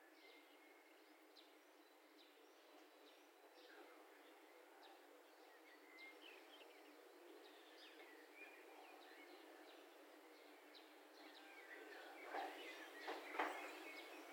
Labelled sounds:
House Sparrow (Passer domesticus)